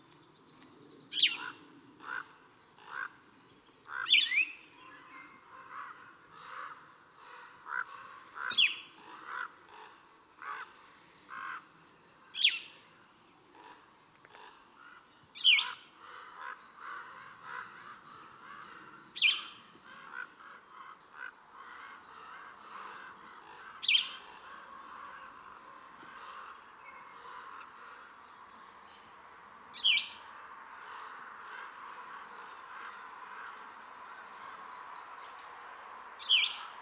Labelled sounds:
Plumbeous Vireo (Vireo plumbeus)
- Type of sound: song
- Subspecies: plumbeus
- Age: adult
- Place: Flagstaff, Coconino County, Arizona, United States
- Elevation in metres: 2400
- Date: 2020-07-18 08:14